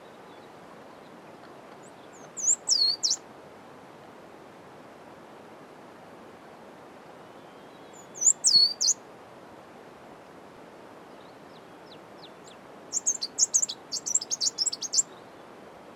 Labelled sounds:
Fairy Flycatcher (Stenostira scita)
- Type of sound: song
- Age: adult
- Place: Aberdeen Plain, Western District, Eastern Cape, South Africa
- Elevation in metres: 460
- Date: 2020-03-15 09:00
- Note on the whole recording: Bird seen singing while it was busy foraging for insects in a large shrub in a thick drainage line in late summer after good rains